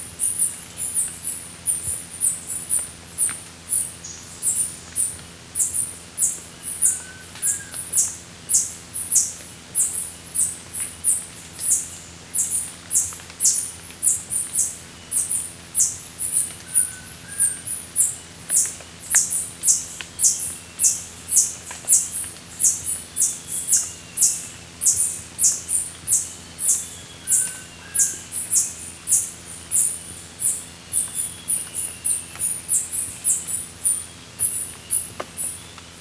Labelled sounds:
Dusky Bush Tanager (Chlorospingus semifuscus)
- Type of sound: song